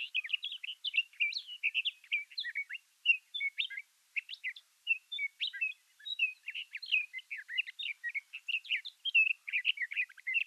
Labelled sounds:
Sage Thrasher (Oreoscoptes montanus)
- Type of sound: song